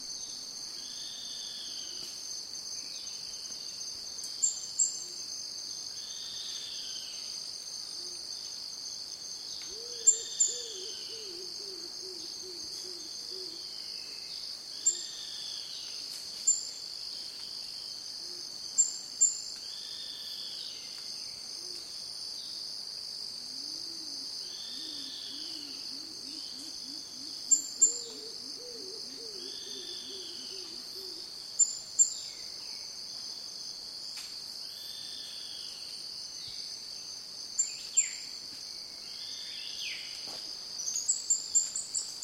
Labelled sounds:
Cinnamon-banded Kingfisher (Todiramphus australasia)
- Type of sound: song
- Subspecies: australasia
- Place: Lakawahi area, southern peninsula, Romang Island, Indonesia
- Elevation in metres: 300
- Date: 2010-10-19 11:30